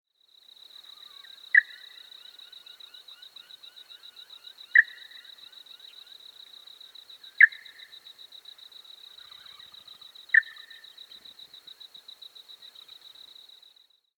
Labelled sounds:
Singing Honeyeater (Gavicalis virescens)
- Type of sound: call
- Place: White Cliffs, Central Darling Shire Council, New South Wales, Australia
- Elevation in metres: 160
- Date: 2020-08-24 17:00
- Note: Short 'prip' calls